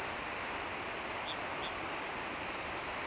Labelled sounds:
Kentish Plover (Charadrius alexandrinus)
- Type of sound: call, nocturnal flight call
- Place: Arrondissement d'Arles (near Arles), Bouches-du-Rhone, Provence-Alpes-Côte d'Azur, France
- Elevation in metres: 0
- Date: 2022-04-08 05:00